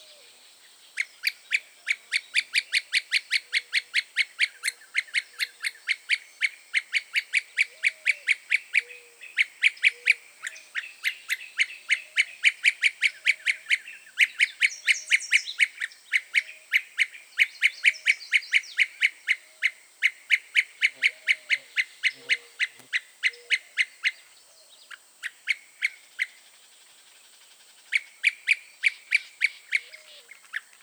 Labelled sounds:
Brown-crested Flycatcher (Myiarchus tyrannulus)